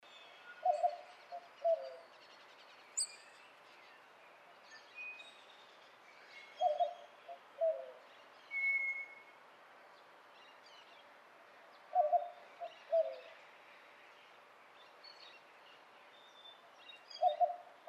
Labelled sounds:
White-winged Dove (Zenaida asiatica)
- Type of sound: song
- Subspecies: asiatica
- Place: Tuxtla Gutiérrez, Tuxtla Gutiérrez, Chiapas, Mexico
- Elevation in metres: 500
- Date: 2015-03-19 07:03